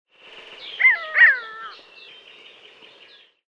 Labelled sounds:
Jackal Buzzard (Buteo rufofuscus)
- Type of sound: call
- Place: Xumeni Forest, Kwazulu-Natal, South Africa
- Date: 2014-10-29 10:00